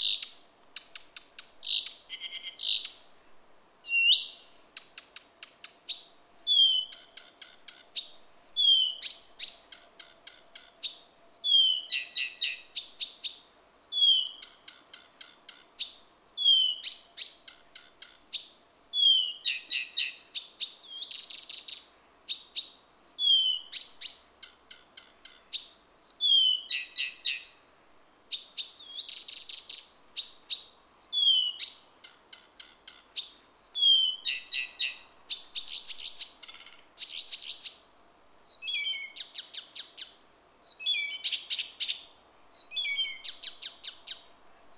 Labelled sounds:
Blyth's Reed Warbler (Acrocephalus dumetorum)